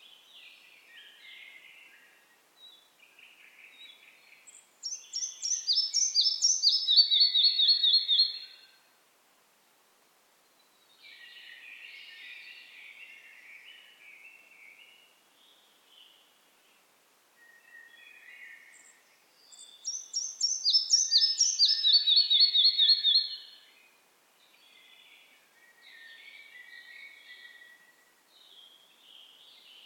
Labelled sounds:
Red-breasted Flycatcher (Ficedula parva)
- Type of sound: song